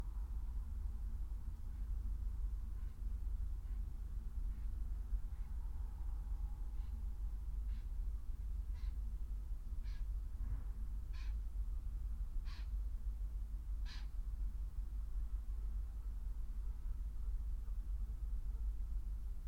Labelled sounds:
Common Snipe (Gallinago gallinago)
- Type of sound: nocturnal flight call
- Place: Great Britain, North Yorkshire, England, United Kingdom
- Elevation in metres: 30
- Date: 2020-10-01 22:00